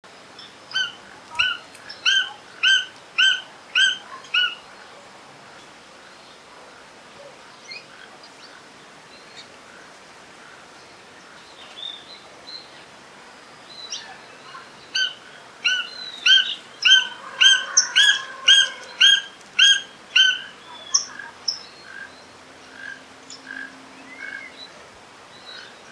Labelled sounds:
Green-barred Woodpecker (Colaptes melanochloros)
- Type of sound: song
- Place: Santa Rita do Novo Destino, Goiás, Chácara Jayrson, Brazil
- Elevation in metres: 500
- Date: 2018-11-15 12:12